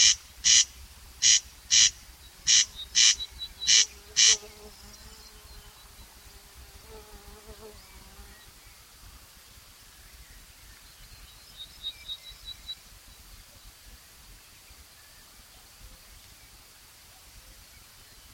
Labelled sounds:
Corn Crake (Crex crex)
- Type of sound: song